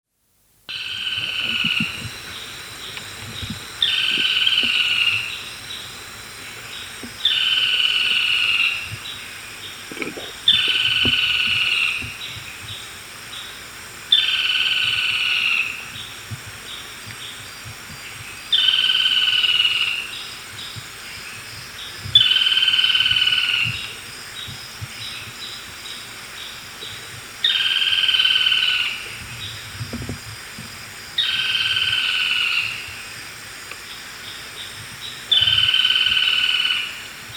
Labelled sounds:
Olive-backed Foliage-gleaner (Automolus infuscatus)
- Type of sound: call, song
- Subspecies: infuscatus
- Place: Napo: Campococha area, Ecuador
- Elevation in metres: 640
- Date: 1995-12-25